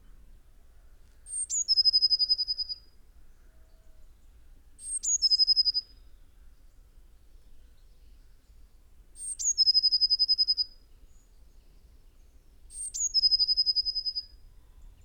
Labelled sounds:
Eurasian Blue Tit (Cyanistes caeruleus)
- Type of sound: call